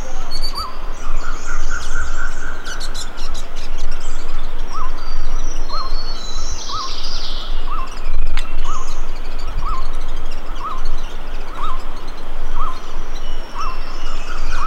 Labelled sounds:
White-naped Yuhina (Yuhina bakeri)
- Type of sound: call